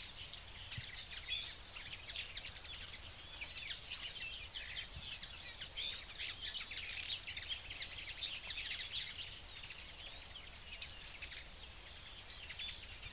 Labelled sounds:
Common Linnet (Linaria cannabina)